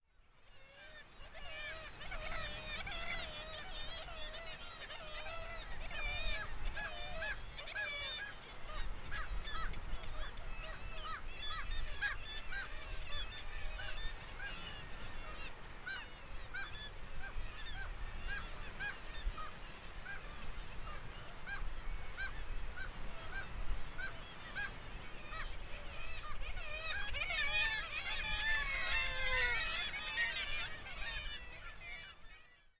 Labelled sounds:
Black-legged Kittiwake (Rissa tridactyla)
- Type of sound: kittiwake colony recording
- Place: Ekkerøy, Vadsø, Troms og Finnmark, Norway
- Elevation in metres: 0
- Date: 2022-06-21 11:00